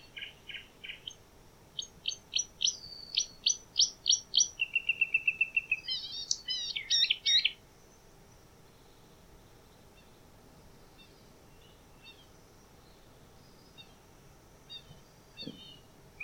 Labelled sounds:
Marsh Warbler (Acrocephalus palustris)
- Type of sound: song